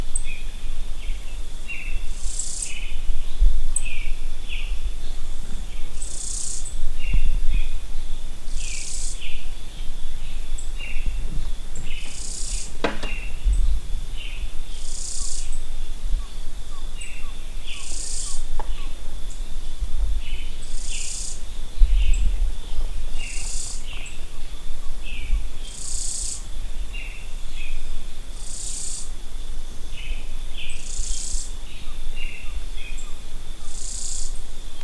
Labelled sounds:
Crescent-chested Warbler (Oreothlypis superciliosa)
- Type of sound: song
- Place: La Cumbre, Cerro San Felipe, Oaxaca, Mexico
- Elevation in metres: 2700
- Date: 2007-05-29 07:00
- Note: morning chorus